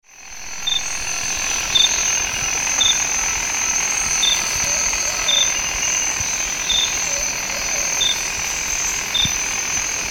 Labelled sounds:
Cinnamon-rumped Foliage-gleaner (Philydor pyrrhodes)
- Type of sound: Agitated song?
- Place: ExplorNapo and ACTS, Loreto, Peru
- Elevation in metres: 100
- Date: 2011-08-12 6:45
- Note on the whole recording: After playback. Trill had been continuous for probably 1 minute before I started recording